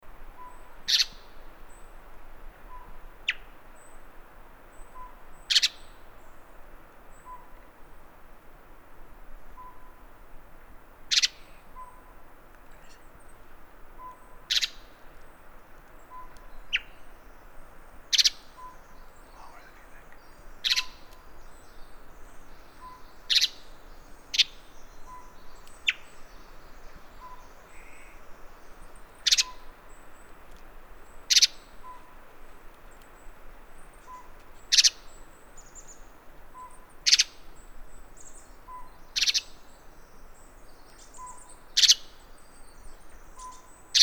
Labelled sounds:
Varied Thrush (Ixoreus naevius)
- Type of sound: call
- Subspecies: naevius
- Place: Capitol State Forest, Grays Harbor Co., Washington, United States
- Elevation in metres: 300
- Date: 2011-04-21 10:00
- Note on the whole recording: calls from a bird agitated by a nearby Northern Pygmy-Owl. Two call types in this cut, an agitated rattle call and the more normal 'chup' contact call